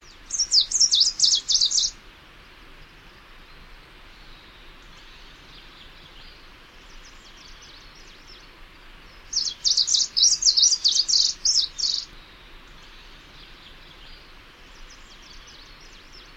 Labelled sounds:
Green Warbler (Phylloscopus nitidus)
- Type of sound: song
- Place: İkizdere, Rize, Turkey
- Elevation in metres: 550
- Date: 2007-05-26 07:00